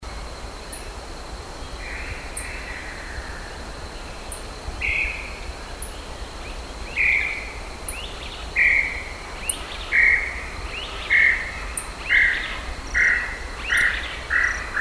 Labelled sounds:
Tataupa Tinamou (Crypturellus tataupa)
- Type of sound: song
- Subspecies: tataupa
- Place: Salta: Aguas Calientes, Reserva Nacional Pizarro, Argentina
- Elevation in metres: 550
- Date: 2019-10-18 18:50
- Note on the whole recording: Other bird countersinging (duet?)